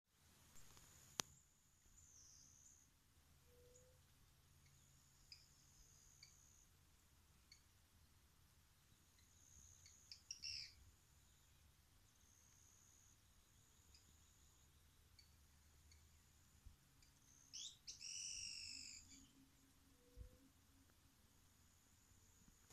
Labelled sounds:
Pale-eyed Pygmy Tyrant (Atalotriccus pilaris)
- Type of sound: call
- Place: Cambao, San Juan de Rio Seco, Cundinamarca, Colombia
- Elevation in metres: 220
- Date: 2018-03-27 09:00
- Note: Entre arbustos de bosque seco tropical, muy cerca de la rivera del río Magdalena, después de un fuerte aguacero